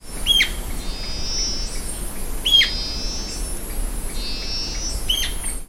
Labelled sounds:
Amazonian Royal Flycatcher (Onychorhynchus coronatus)
- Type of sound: call
- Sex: female
- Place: Cidelândia, Maranhão, Brazil
- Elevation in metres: 170
- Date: 2016-11-03 07:00